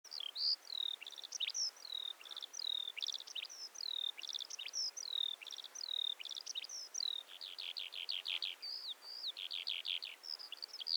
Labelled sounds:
Eurasian Skylark (Alauda arvensis)
- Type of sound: song
- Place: Stolowe Mts. National Park (near Kudowa-Zdrój), Kłodzko County, Lower Silesian Voivodeship, Poland
- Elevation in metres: 750
- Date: 2020-06-23 12:00